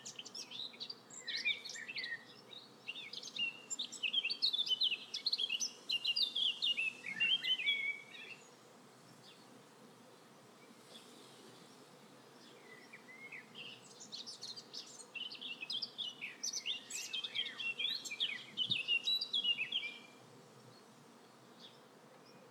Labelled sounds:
Common Blackbird (Turdus merula)
- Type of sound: song